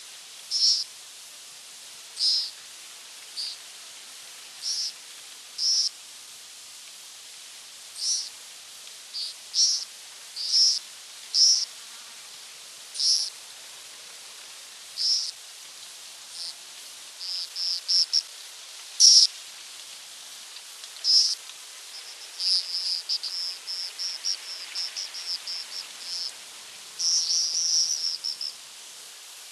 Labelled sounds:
Neotropical Palm Swift (Tachornis squamata)